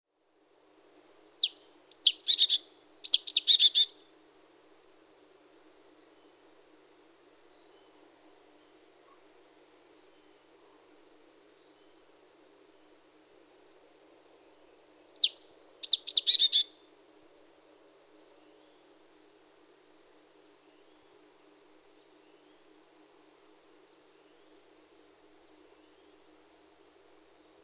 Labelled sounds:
Marsh Warbler (Acrocephalus palustris)
- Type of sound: song
- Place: Falköping Municipality, Västra Götalands län, Sweden
- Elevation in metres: 300
- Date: 1988-06-27 00:00
- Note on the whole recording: the recording is increased by 3 db